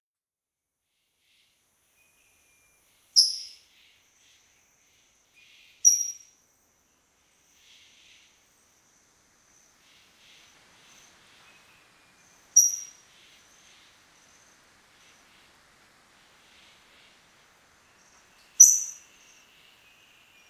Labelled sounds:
Spotted Catbird (Ailuroedus maculosus)
- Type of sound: call
- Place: Evelyn, Tablelands Regional, Queensland, Australia
- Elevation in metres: 1200
- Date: 2017-01-23 20:00
- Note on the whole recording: Typical sharp, high-pitched notes followed by a single harsh call at the end of this cut 0:42